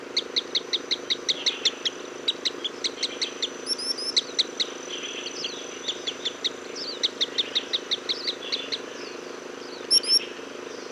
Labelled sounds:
Green Sandpiper (Tringa ochropus)
- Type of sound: call
- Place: Jiji Wuchang Temple, Taiwan
- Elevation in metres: 240
- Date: 2020-10-21 08:00